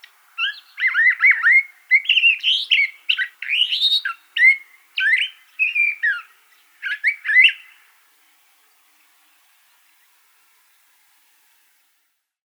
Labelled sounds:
LeConte's Thrasher (Toxostoma lecontei)